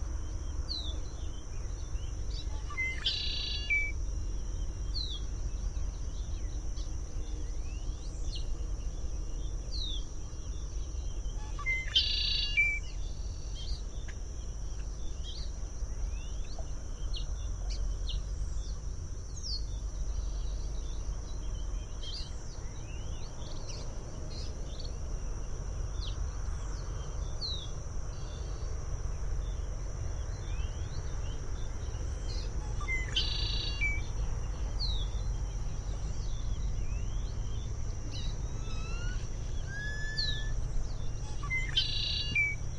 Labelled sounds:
Red-winged Blackbird (Agelaius phoeniceus)